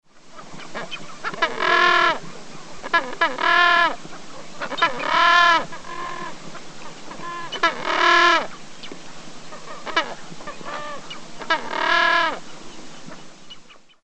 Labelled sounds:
Upland Goose (Chloephaga picta)
- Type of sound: song
- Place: San Cayetano, Buenos Aires, Argentina
- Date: 2006-07-19